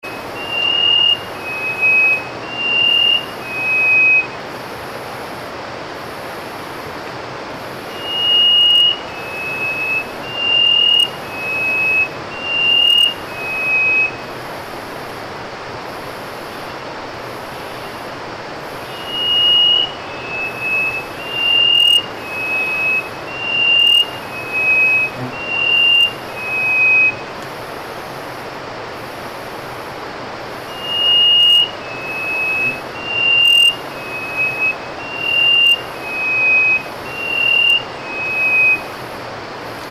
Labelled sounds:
Chestnut-breasted Wren (Cyphorhinus thoracicus)
- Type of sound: song
- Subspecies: dichrous
- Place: Cordillera Guacamayos, Ecuador
- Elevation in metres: 2193
- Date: 2008-10-25 09:00